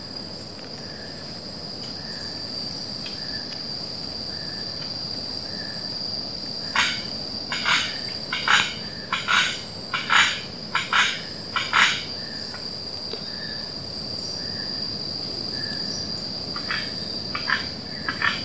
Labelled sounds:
Yellow-eared Toucanet (Selenidera spectabilis)
- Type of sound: song
- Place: Cupica, Choco, Colombia
- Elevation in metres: 180
- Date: 2020-08-18 08:52